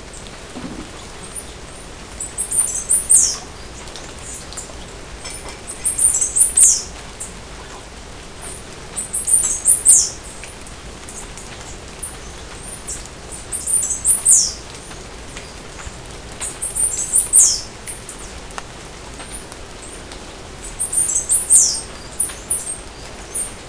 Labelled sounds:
Black-headed Brushfinch (Arremon atricapillus)
- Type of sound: song